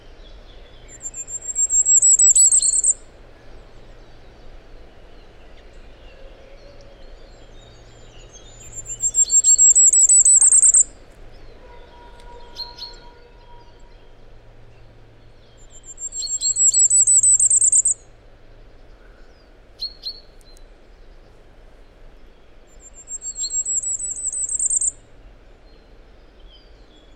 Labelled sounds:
Common Firecrest (Regulus ignicapilla)
- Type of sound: song
- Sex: male
- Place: Vattenledningsparken (near Jönköping), Jönköping Municipality, Jönköpings län, Sweden
- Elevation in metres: 170
- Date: 2021-05-03 09:00